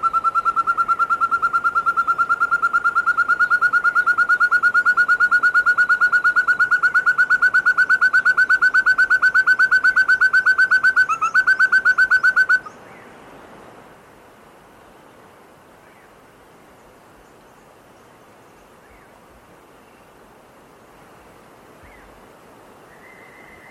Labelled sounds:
Barred Antthrush (Chamaeza mollissima)
- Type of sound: song